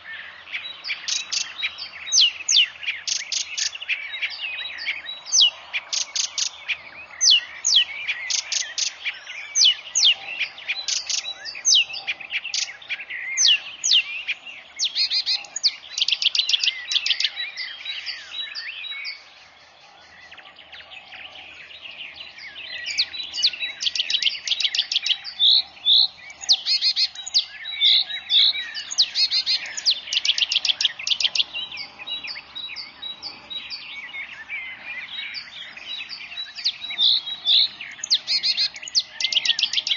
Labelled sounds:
Blyth's Reed Warbler (Acrocephalus dumetorum)